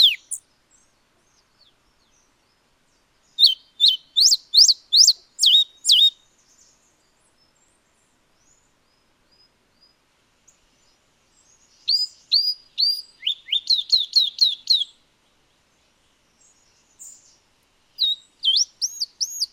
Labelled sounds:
White-rimmed Brushfinch (Atlapetes leucopis)
- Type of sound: song